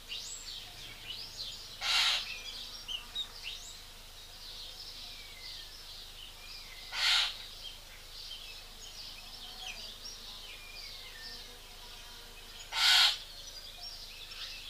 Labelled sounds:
Spotless Starling (Sturnus unicolor)